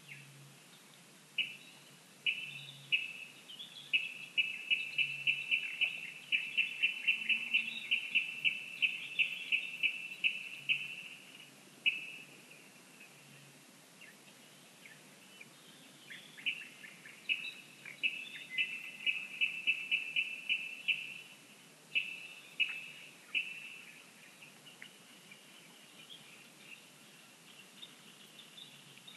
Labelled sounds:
Water Rail (Rallus aquaticus)
- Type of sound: song